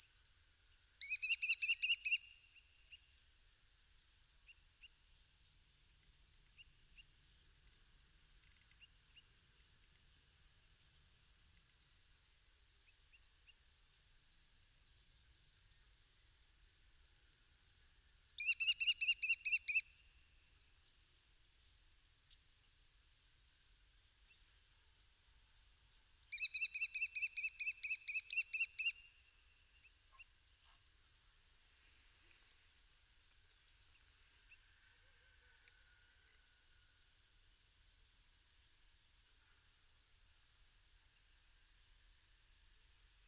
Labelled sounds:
American Kestrel (Falco sparverius)
- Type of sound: call
- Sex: male
- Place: Toluca de Lerdo, Toluca, Estado de México, Mexico
- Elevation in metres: 2700
- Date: 2020-10-29 08:00